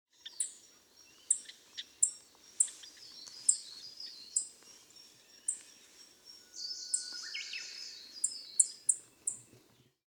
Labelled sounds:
Yellow Bunting (Emberiza sulphurata)
- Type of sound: call
- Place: Karuizawa forest, Nagano Prefecture, Japan
- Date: 2015-05-18 7:00